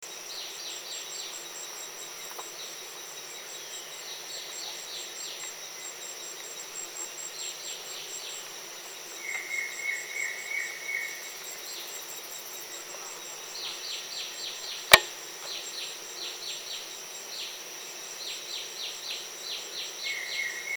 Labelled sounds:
Dot-winged Antwren (Microrhopias quixensis)
- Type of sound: call
- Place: Purus River, Boca do Acre, State of Amazonas, Brazil
- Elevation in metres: 150
- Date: 2016-05-18 06:00
- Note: FCF01713 - Fonoteca Casa da Floresta